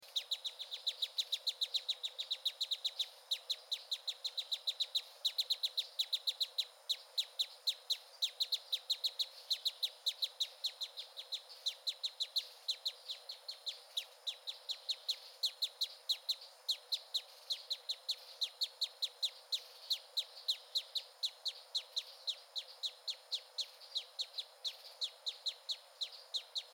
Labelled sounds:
Long-tailed Sabrewing (Pampa excellens)
- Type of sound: alarm call, call
- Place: La Esmeralda, Santa María Chimalapa, Oaxaca, Mexico
- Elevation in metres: 120
- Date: 2021-12-19 10:00